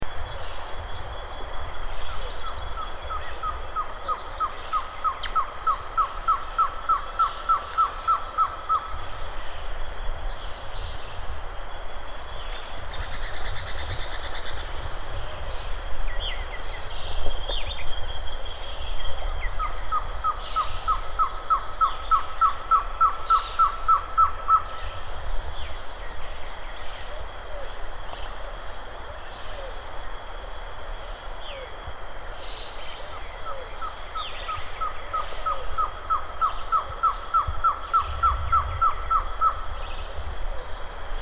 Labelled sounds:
Surucua Trogon (Trogon surrucura)
- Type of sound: song
- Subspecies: surrucura
- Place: Forestal Belga (Cruce Caballero), San Pedro, Misiones, Argentina
- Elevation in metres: 420
- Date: 2019-10-11 08:00